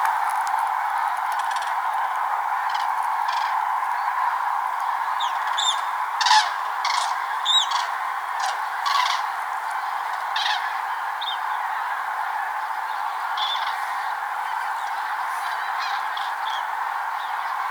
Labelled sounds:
Common Crane (Grus grus)
- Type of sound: call, flight call
- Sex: female, male
- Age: juvenile
- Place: Linumer Teiche, Ostprignitz-Ruppin (near Fehrbellin), Brandenburg, Germany
- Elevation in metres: 30
- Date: 2012-10-20 8:12
- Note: calls adult cranes and the shrieky calls of a juvenile crane, given while a small group of cranes flying overhead. In the background the humming sound of about 50,000 cranes at their roost